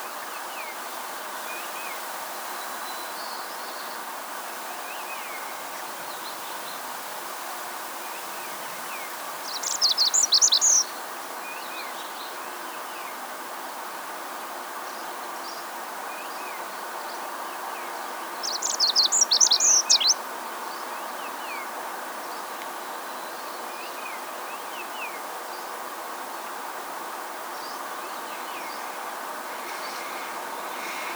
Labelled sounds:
Olive-backed Pipit (Anthus hodgsoni)